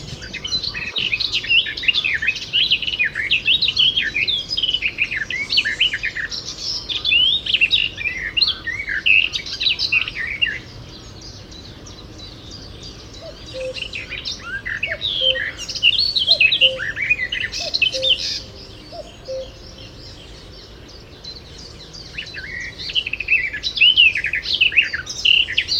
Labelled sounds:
Garden Warbler (Sylvia borin)
- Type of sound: song
- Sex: male
- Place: Leiden, Leiden, Zuid-Holland, Netherlands
- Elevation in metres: 0
- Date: 2020-05-20 09:46